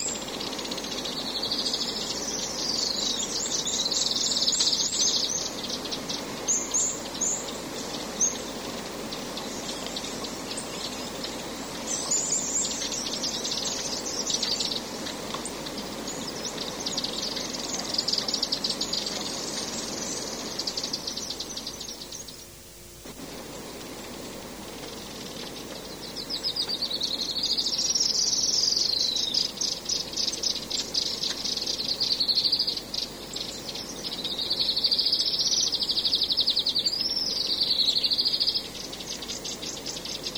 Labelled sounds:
Pale-legged Warbler (Myiothlypis signata)
- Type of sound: call